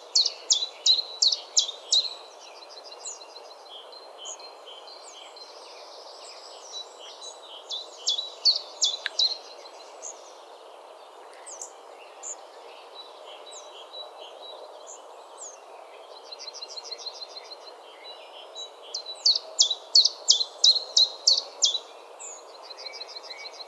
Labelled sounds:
Common Chiffchaff (Phylloscopus collybita)
- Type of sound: song